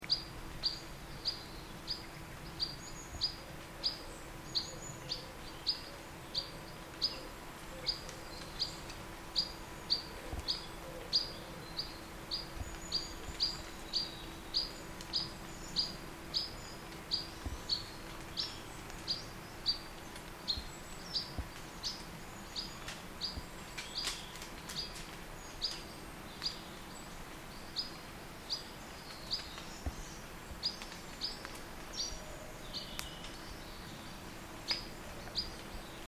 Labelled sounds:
European Pied Flycatcher (Ficedula hypoleuca)
- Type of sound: call
- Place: Sisalde, Ames, A Coruña, Galicia, Spain
- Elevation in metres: 30
- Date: 2021-09-11 09:00